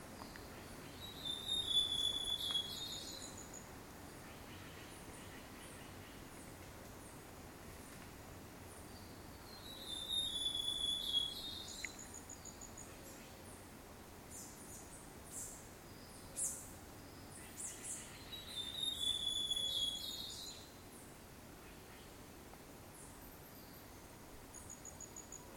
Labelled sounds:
Amazonian Grosbeak (Cyanoloxia rothschildii)
- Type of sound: song
- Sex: male
- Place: Brownsberg Natuurpark, Brokopondo, Suriname
- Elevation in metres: 480
- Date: 2012-11-26 08:05
- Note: Distance to mic. 10m